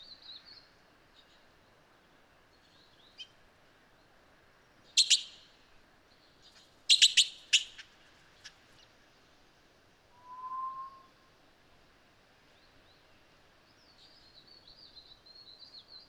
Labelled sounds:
Red-billed Blue Magpie (Urocissa erythroryncha)
- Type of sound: call